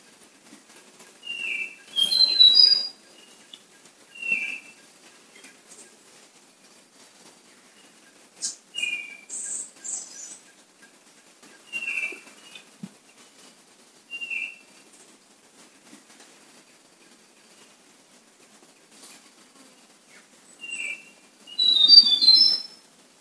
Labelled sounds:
Silver-breasted Broadbill (Serilophus lunatus)
- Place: Jeypore, Dibrugarh, Assam, India
- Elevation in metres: 130
- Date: 2020-01-18 07:30